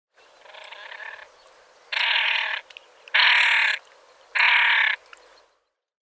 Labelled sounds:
Great Crested Grebe (Podiceps cristatus)
- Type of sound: alarm call
- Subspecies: cristatus
- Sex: male
- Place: Mytycze Lake, Gmina Ostrów Lubelski (near Rozkopaczew), Powiat lubartowski, Lubelskie, Poland
- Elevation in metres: 160
- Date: 2008-04-03 18:00